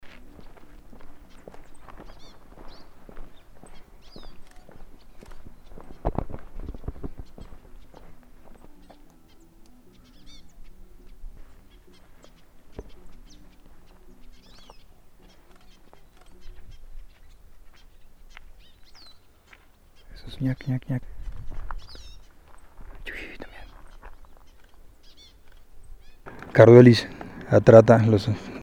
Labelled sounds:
Black Siskin (Spinus atratus)
- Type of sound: call
- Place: Azul Pampa, Jujuy, Argentina
- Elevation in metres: 3500
- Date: 2012-02-12 10:00